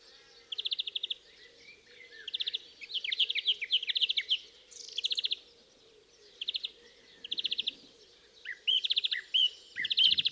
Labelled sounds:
European Greenfinch (Chloris chloris)
- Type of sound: call, song
- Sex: male
- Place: Ryedale District (near Helperthorpe), North Yorkshire, England, United Kingdom
- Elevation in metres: 80
- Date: 2012-05-12 08:30
- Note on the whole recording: Common greenfinch soundscape ... open mics ... not filtered